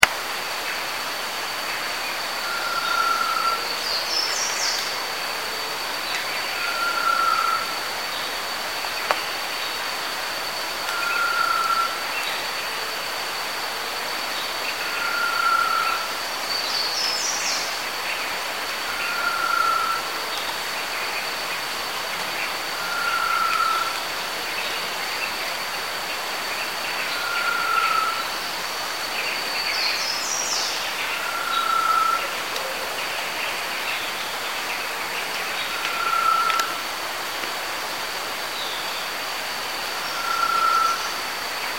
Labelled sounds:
Solitary Tinamou (Tinamus solitarius)
- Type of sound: song
- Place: Spitzkopf, Parque Nacional da Serra do Itajaí, Blumenau, Santa Catarina, Brazil
- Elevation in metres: 100
- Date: 2011-12-26 7:00